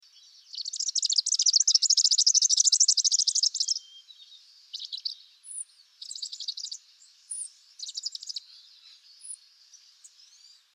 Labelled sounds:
Chipping Sparrow (Spizella passerina)
- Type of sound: song
- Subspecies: arizonae
- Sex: male
- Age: adult
- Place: San Bernardino National Wildlife Refuge, Cochise County, Arizona, United States
- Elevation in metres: 1100
- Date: 2020-04-10 09:53
- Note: migrating (or wintering) individual that took off at the end; singing typical (of migration and winter) rough song or subsong